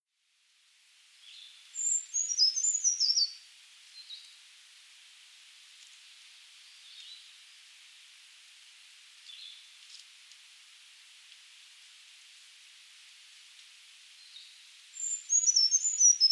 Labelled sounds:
Brown Creeper (Certhia americana)
- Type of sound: song
- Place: Locust Spring, Blue Grass, Highland County, Virginia, United States
- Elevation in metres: 1100
- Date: 2017-06-03 13:00
- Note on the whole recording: Field Number: VA2017 JRS 80